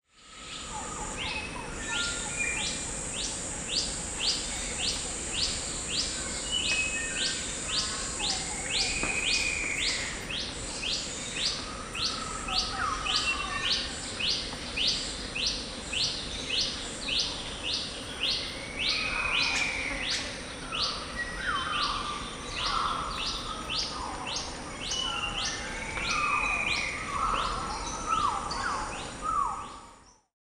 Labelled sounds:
Tawny Straightbill (Timeliopsis griseigula)
- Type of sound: call
- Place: near Malagufuk, Klasow Valley, Sorong, Papua Barat, Indonesia
- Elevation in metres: 100
- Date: 2019-08-17 08:30
- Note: Picked up on a remote recorder on the main entry trail about 100 metres from the village. The bird called like this incessantly for about 10 minutes and was moving around quite a bit in the background before it came closer to the mics for about 30 seconds